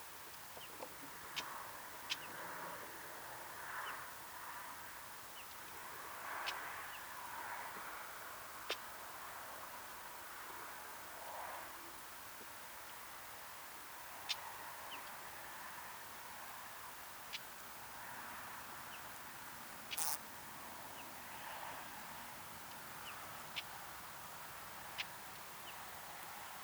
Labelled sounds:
Booted Warbler (Iduna caligata)